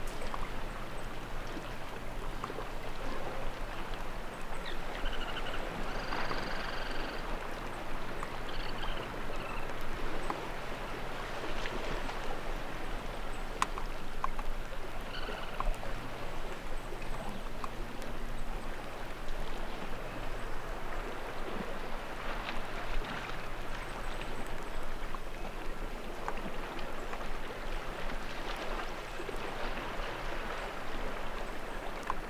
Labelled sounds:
Black Turnstone (Arenaria melanocephala)
- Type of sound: call